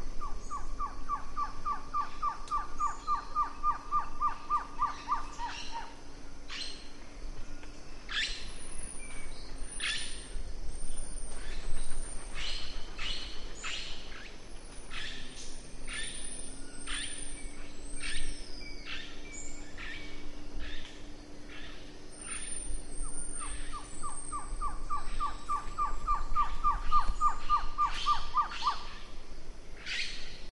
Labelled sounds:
Green-backed Trogon (Trogon viridis)
- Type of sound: song